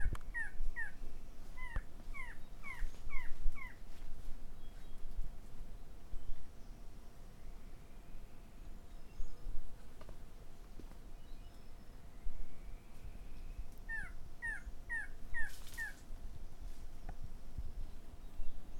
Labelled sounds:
Uniform Antshrike (Thamnophilus unicolor)
- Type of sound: song
- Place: RNA Arrierito Antioqueño, Anorí, Antioquia, Colombia
- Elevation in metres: 1800
- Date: 2017-04-06 11:00